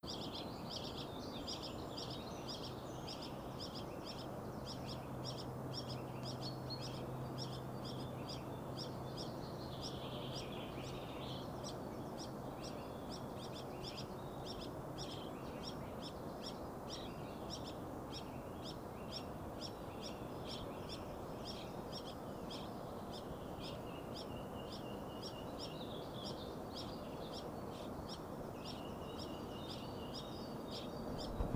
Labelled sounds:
Common Starling (Sturnus vulgaris)
- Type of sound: begging call
- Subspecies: vulgaris
- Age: nestling
- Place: Bilthoven, De Bilt, Utrecht, Netherlands
- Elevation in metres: 20
- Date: 2020-05-07 09:45